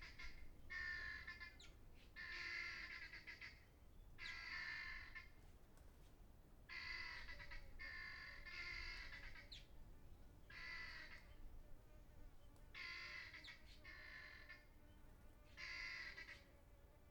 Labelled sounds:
Helmeted Guineafowl (Numida meleagris)
- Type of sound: alarm call